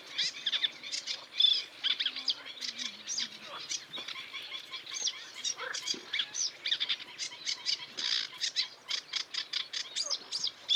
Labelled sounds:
Eurasian Reed Warbler (Acrocephalus scirpaceus)
- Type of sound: song